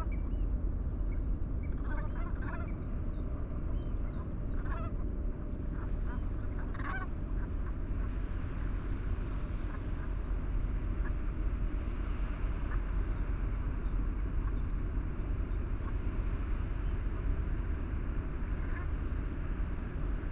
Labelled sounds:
Brant Goose (Branta bernicla)
- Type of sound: call